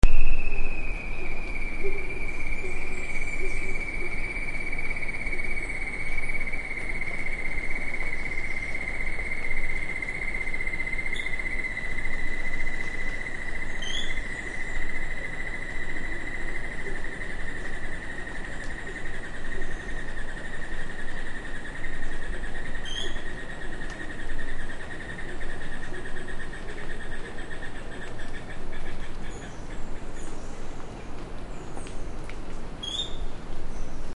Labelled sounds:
Tyrannine Woodcreeper (Dendrocincla tyrannina)
- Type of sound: song
- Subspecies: tyrannina
- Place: Waterfall Road, Mindo, Pichincha, Ecuador
- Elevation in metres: 1300
- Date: 2008-04-04 07:15
- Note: After playback, missed the beginning. descending rather than normal ascending trill